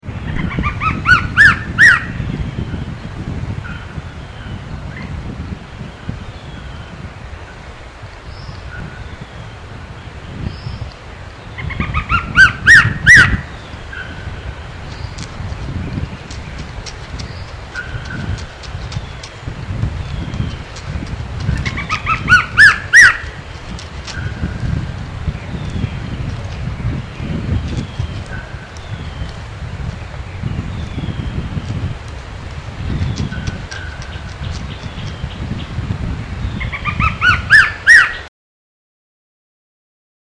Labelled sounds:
Greyish Mourner (Rhytipterna simplex)
- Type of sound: song
- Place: Reserva Ecológica de Guapiaçu, RJ, Brazil
- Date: 2006-08-08 8:25